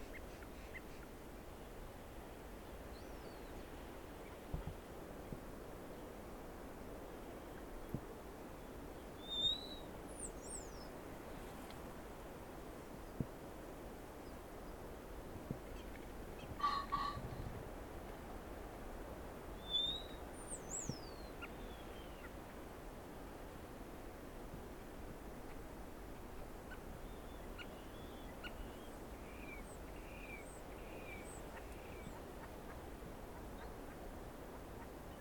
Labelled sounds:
Common Starling (Sturnus vulgaris)